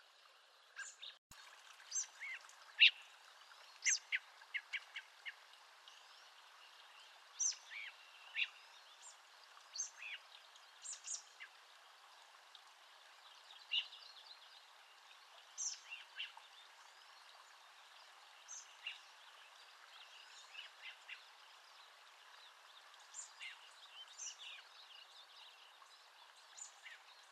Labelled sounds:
American Robin (Turdus migratorius)